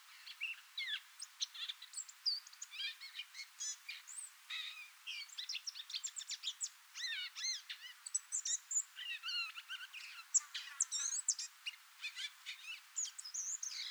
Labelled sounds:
Blue-grey Gnatcatcher (Polioptila caerulea)